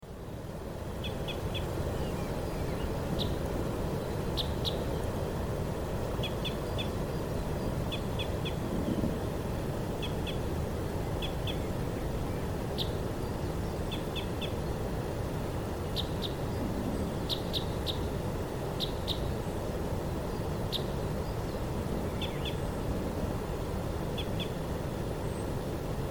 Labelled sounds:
Red Crossbill (Loxia curvirostra)
- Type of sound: call
- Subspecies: curvirostra
- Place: Bagnes, Valais, Switzerland
- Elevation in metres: 1500
- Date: 2012-05-06 8:30
- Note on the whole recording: Two types of calls, same bird